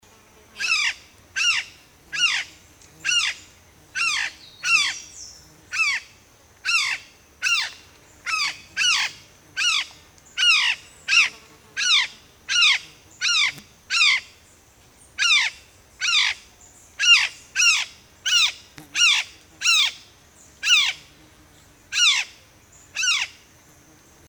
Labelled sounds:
Azure Jay (Cyanocorax caeruleus)
- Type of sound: call
- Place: Reserva Volta Velha, Itapoá, SC, Brazil
- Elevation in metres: 10
- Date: 2002-12-01 08:41
- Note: Coastal white sand forest. Calls by one of two birds in an emergent